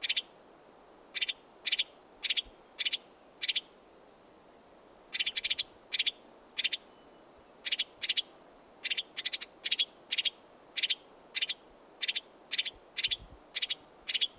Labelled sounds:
Western Tanager (Piranga ludoviciana)
- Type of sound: call